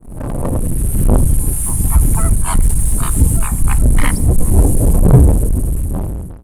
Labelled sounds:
Greater Flamingo (Phoenicopterus roseus)
- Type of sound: call
- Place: Rodopi, East Macedonia and Thrace, Decentralized Administration of Macedonia and Thrace, Greece
- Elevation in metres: 20
- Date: 2017-07-08 08:00